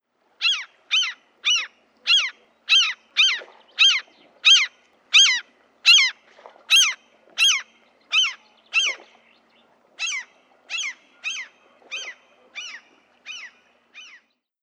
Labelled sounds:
Common Gull (Larus canus)
- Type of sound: call
- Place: Vitskärsudden, Västerbottens län, Sweden
- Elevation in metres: 0
- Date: 2022-04-13 07:00